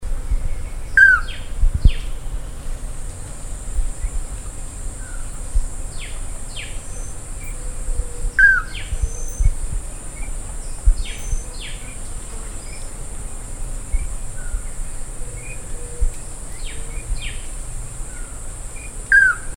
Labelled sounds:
Lance-tailed Manakin (Chiroxiphia lanceolata)
- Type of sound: song
- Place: Parque Nacional Natural Macuira, Colombia
- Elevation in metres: 500
- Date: 2005-07-05 08:00